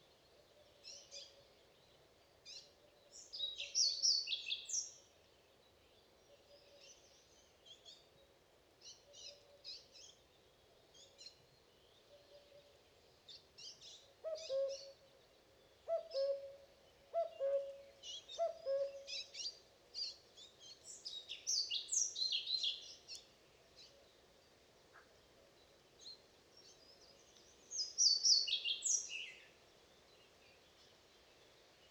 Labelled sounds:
European Pied Flycatcher (Ficedula hypoleuca)
- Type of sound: song